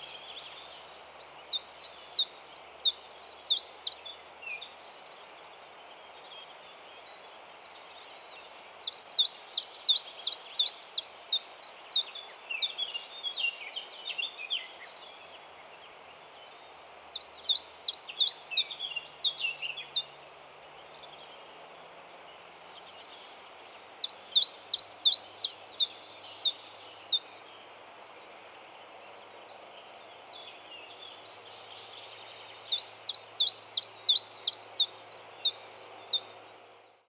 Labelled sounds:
Common Chiffchaff (Phylloscopus collybita)
- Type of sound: song